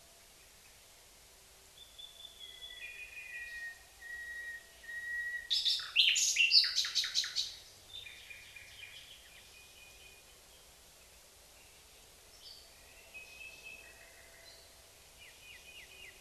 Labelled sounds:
Common Nightingale (Luscinia megarhynchos)
- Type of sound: song